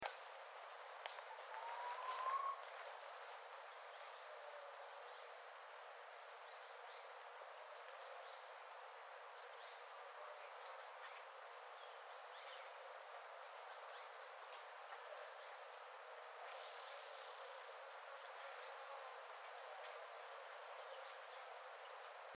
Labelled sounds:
Lazuline Sabrewing (Campylopterus falcatus)
- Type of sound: song
- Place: Rogitama (Reserva Principe de Arcabuco), Colombia
- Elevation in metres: 2500
- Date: 2008-02-21 12:00
- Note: What a bird, a full adult male! This a slow song, compare to the other recs of the same bird